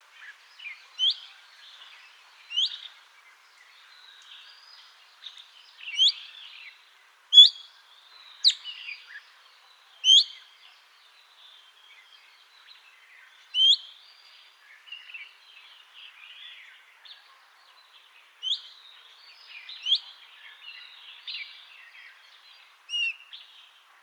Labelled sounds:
Hair-crested Drongo (Dicrurus hottentottus)
- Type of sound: call
- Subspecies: brevirostris
- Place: Shek Kong, New Territories, Hong Kong, China
- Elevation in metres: 90
- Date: 2004-04-09 09:00
- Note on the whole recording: Evergreen broadleaf secondary wooodland and shrubland. Normalised, 24dB HP 1kHz